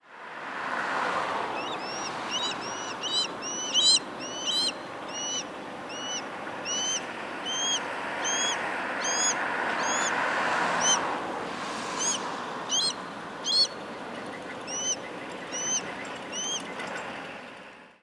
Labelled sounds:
Harris's Hawk (Parabuteo unicinctus)
- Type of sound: call
- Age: juvenile
- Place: Pantanos de Villa, Lima, Lima dept., Peru
- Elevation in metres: 0
- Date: 2015-03-01 10:00
- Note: Thanks Dan Lane for correcting my previous misidentification ! high-pass filter (2500Hz, 6dB)